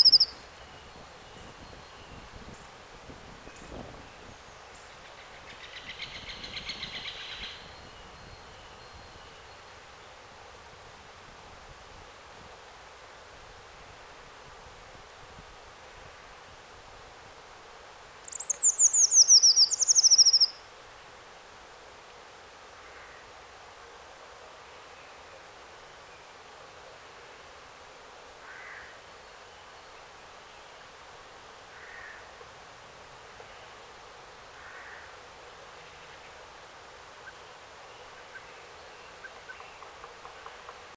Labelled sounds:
Eurasian Treecreeper (Certhia familiaris)
- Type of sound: song